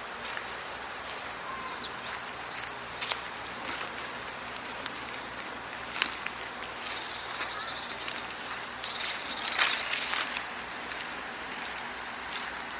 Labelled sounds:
Coal Tit (Periparus ater)